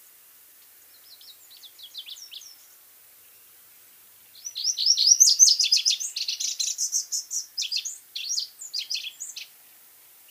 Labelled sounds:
Lazuli Bunting (Passerina amoena)